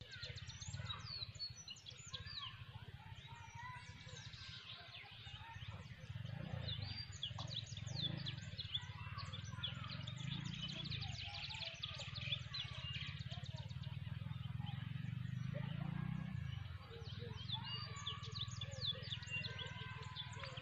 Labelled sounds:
Southern Citril (Crithagra hyposticta)
- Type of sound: song
- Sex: male
- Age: adult
- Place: Mandegee farm, oloitoktok, Kenya
- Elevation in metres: 1500
- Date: 2022-01-14 18:11
- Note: on a bush